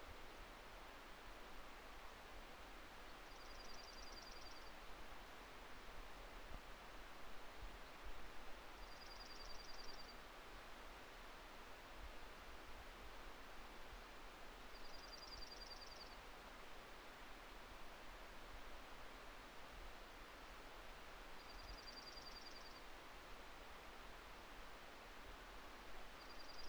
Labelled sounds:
Dark-eyed Junco (Junco hyemalis)
- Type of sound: song